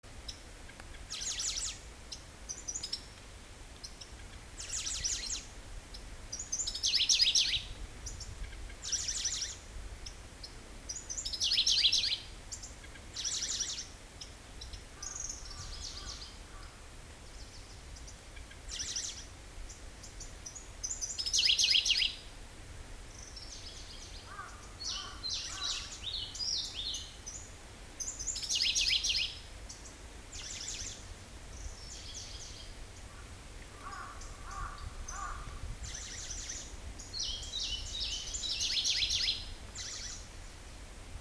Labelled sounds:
Styan's Grasshopper Warbler (Helopsaltes pleskei)
- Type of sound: call, song
- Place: Khasanskiy rayon, Primorskiy kray, Russian Federation
- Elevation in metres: 40
- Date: 2016-06-20 08:30